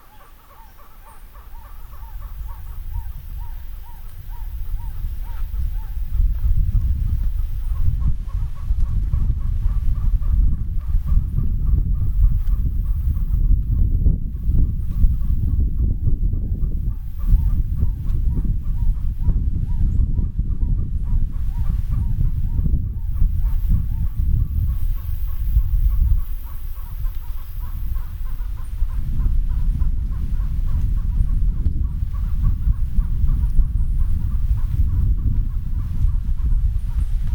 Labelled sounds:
Slaty-tailed Trogon (Trogon massena)
- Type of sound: song